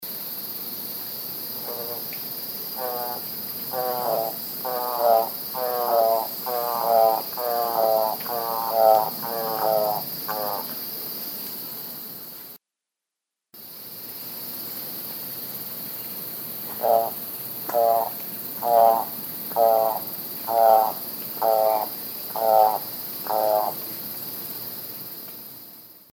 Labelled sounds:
Spot-billed Toucanet (Selenidera maculirostris)
- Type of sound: song
- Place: Boraceia Biological Station, SP state, Brazil
- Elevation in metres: 825
- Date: 2000-04-05 09:20
- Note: Montane forest. Two cuts after playback of two birds in the canopy